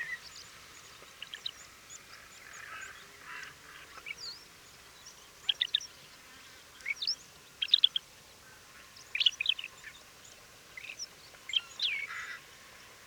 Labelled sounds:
Iberian Grey Shrike (Lanius meridionalis)